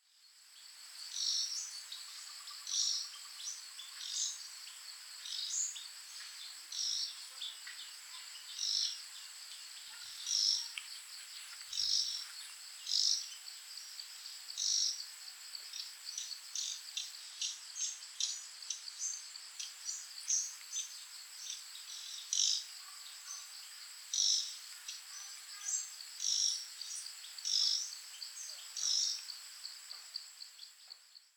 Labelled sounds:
Taiga Flycatcher (Ficedula albicilla)
- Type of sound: call
- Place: Vang Nam Phueng, Vientiane Prefecture, Laos
- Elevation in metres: 220
- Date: 2021-10-30 13:30